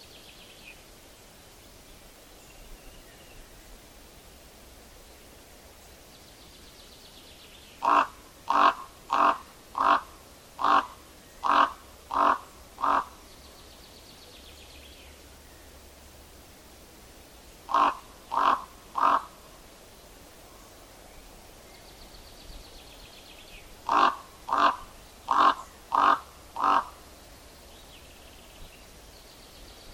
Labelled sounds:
Northern Raven (Corvus corax)
- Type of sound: call